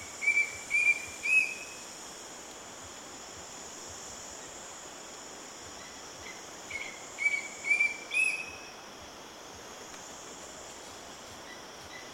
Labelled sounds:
Bright-rumped Attila (Attila spadiceus)
- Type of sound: song